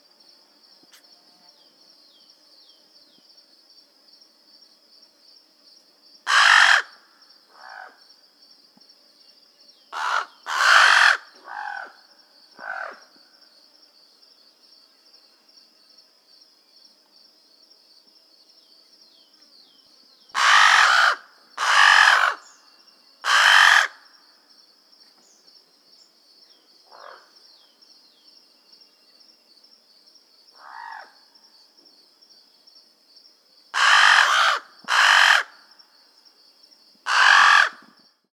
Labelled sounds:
White-necked Raven (Corvus albicollis)
- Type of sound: call